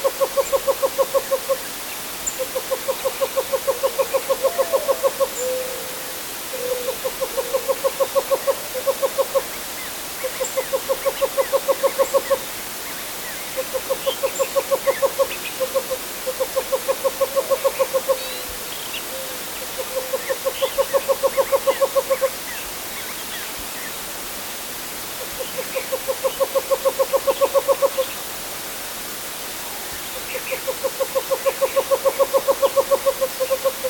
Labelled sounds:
Western Screech Owl (Megascops kennicottii)